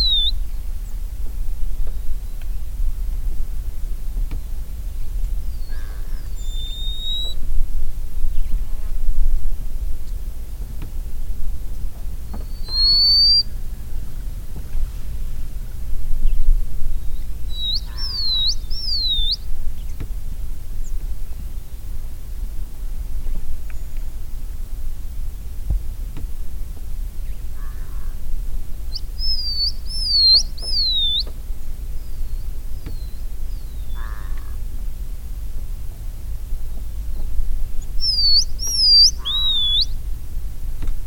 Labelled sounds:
Short-clawed Lark (Certhilauda chuana)
- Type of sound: call